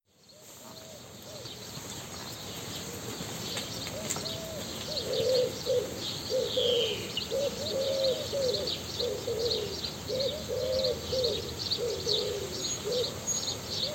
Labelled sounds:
Common Wood Pigeon (Columba palumbus)
- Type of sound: song
- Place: Cuenca Alta del Manzanares (near Soto del Real), Madrid, Comunidad de Madrid, Spain
- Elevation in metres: 950
- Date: 2020-05-07 9:58